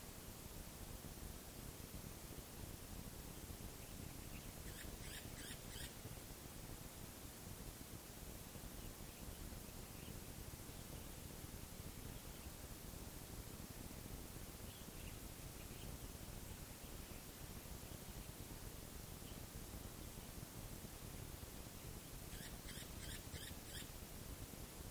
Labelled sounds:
Red-throated Wryneck (Jynx ruficollis)